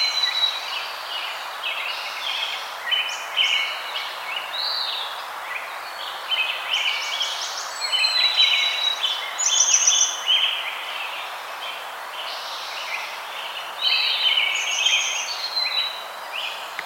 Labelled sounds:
Black-capped Chickadee (Poecile atricapillus)
- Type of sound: song